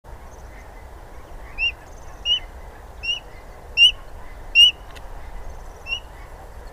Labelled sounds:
Black-winged Kite (Elanus caeruleus)
- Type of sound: call, flight call
- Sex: female, male
- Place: espartinas, sevilla, andalucía, Spain
- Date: 2017-01-13